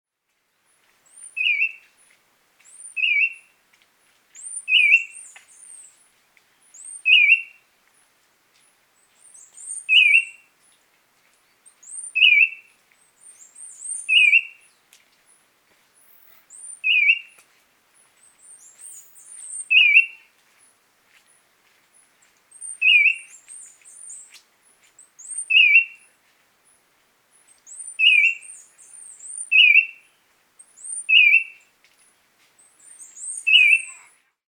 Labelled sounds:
Grey-breasted Wood Wren (Henicorhina leucophrys)
- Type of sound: song
- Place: Inca Bridge, Machu Picchu, Peru
- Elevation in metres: 2400
- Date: 2016-12-20